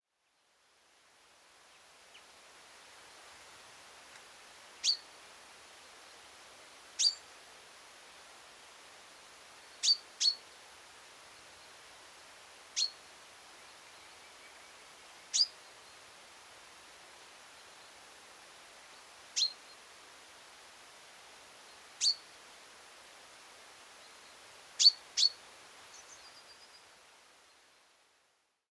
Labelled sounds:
Common Chaffinch (Fringilla coelebs)
- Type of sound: call
- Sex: male
- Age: adult
- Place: Valle del Guadiato (near Villaviciosa de Córdoba), Córdoba, Andalucía, Spain
- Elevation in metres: 320
- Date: 2023-12-22
- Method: in the hand